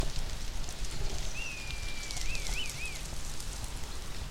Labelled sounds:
Red Kite (Milvus milvus)
- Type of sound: flight call
- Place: Great Britain, Hertfordshire, England, United Kingdom
- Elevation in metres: 160
- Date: 2021-01-09 10:30